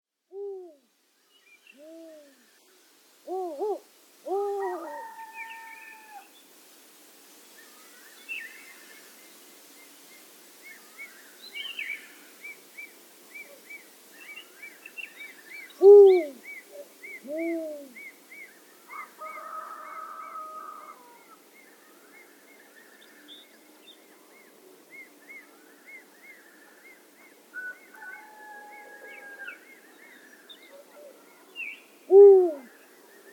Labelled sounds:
Spotted Eagle-Owl (Bubo africanus)
- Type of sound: duet
- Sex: female, male
- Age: adult
- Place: City of Matlosana (near Klerksdorp), Southern DC, North West, South Africa
- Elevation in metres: 1400
- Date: 2021-08-20 05:30
- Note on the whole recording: Two birds in duet from top of dead tree